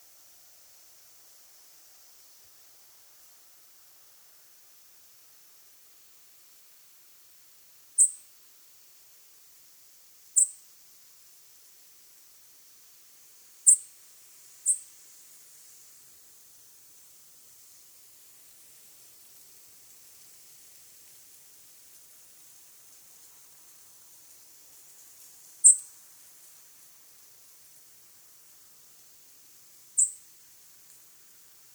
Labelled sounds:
Black-and-white Warbler (Mniotilta varia)
- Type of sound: call